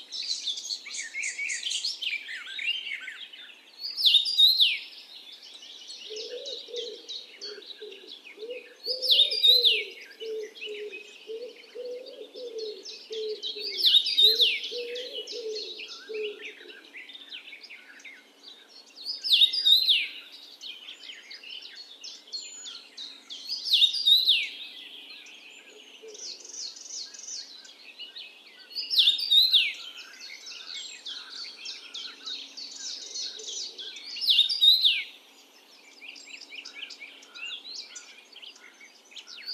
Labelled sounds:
Common Rosefinch (Carpodacus erythrinus)
- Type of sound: song